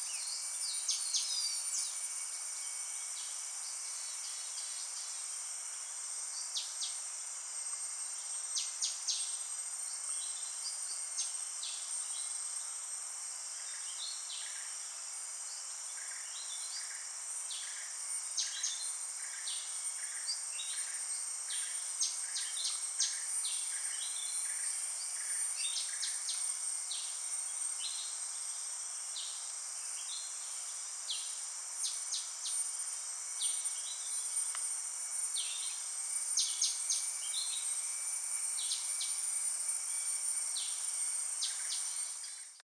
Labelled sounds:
Purple-naped Sunbird (Kurochkinegramma hypogrammicum)
- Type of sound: call